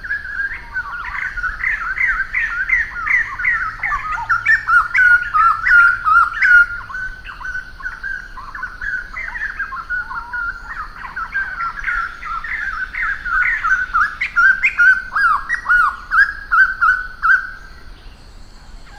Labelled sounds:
White-crested Laughingthrush (Garrulax leucolophus)
- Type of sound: song